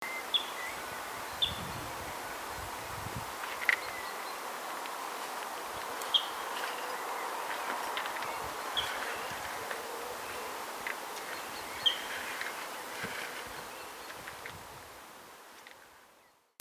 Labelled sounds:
Water Rail (Rallus aquaticus)
- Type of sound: song
- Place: Vårnäs, Kirkkonummi, Uusimaa, Finland
- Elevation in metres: 0
- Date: 2016-04-11 18:59